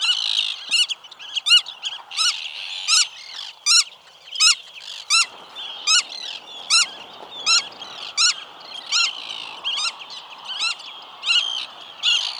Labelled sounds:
Black-tailed Godwit (Limosa limosa)
- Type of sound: call
- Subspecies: islandica
- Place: Rif, Iceland
- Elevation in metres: 10
- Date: 2018-07-17 18:00